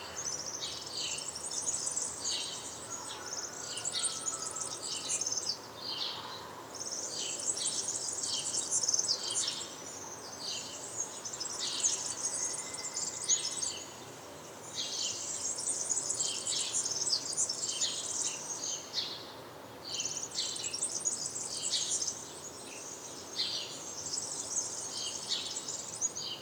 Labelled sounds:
European Serin (Serinus serinus)
- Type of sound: song